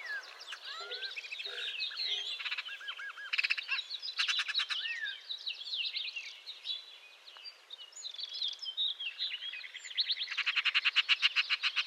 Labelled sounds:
Bullock's Oriole (Icterus bullockii)